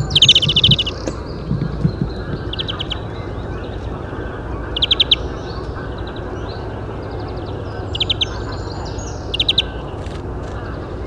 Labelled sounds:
European Greenfinch (Chloris chloris)
- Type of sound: song